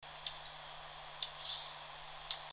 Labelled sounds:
Rodrigues Warbler (Acrocephalus rodericanus)
- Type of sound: call
- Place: Rodrigues I, Mauritius
- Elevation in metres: 80
- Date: 2002-03-04 11:00
- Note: taken off a video. Poor quality - sorry!